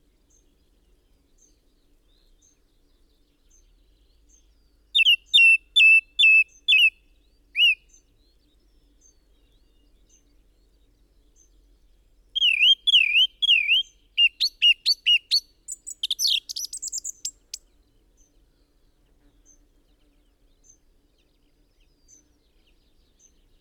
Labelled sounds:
Song Thrush (Turdus philomelos)
- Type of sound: song